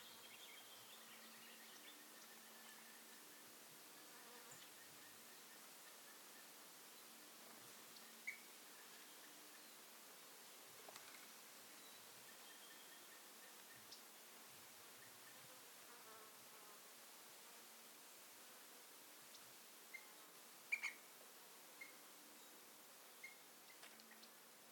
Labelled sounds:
Ash-throated Flycatcher (Myiarchus cinerascens)
- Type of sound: call